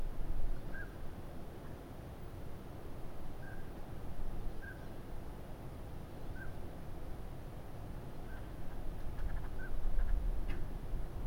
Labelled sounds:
Northern Pintail (Anas acuta)
- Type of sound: nocturnal flight call
- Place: Bodegraven, Bodegraven-Reeuwijk, Zuid-Holland, Netherlands
- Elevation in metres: 0
- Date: 2021-04-27 23:33